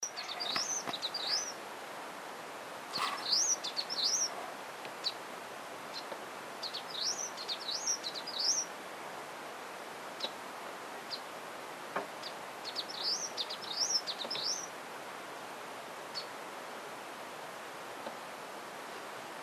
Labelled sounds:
Common Waxbill (Estrilda astrild)
- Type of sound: song
- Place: Grahamstown, Western District, Eastern Cape, South Africa
- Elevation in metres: 440
- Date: 2017-07-22 13:00
- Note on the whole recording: Several bird heard in a bush near some long grass where they were feeding on the grass seed in winter